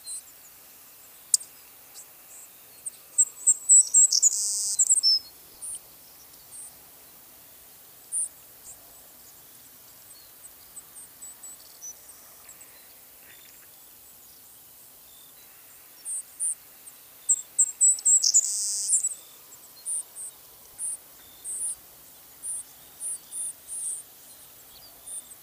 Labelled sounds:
Savannah Sparrow (Passerculus sandwichensis)